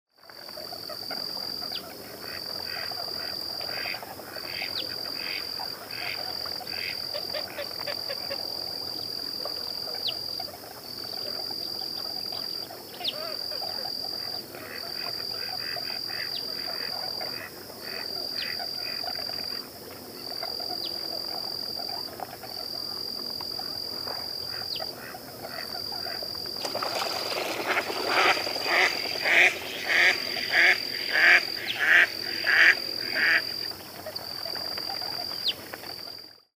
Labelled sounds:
Mottled Duck (Anas fulvigula)
- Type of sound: call, flight call
- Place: Black Point Wildlife Drive, Merritt Island NWR, Florida, United States
- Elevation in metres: 0
- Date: 2016-01-09 10:13